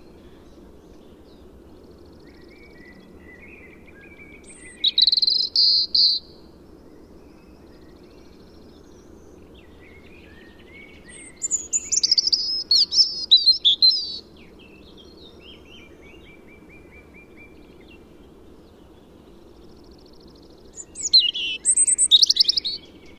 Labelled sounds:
European Robin (Erithacus rubecula)
- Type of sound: song